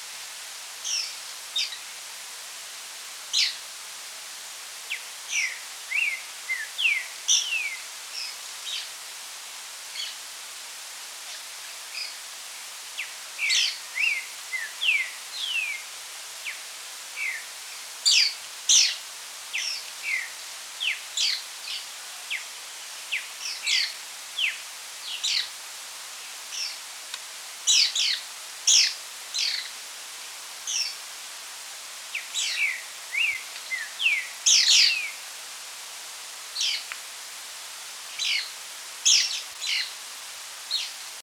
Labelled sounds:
White-bearded Manakin (Manacus manacus)
- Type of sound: call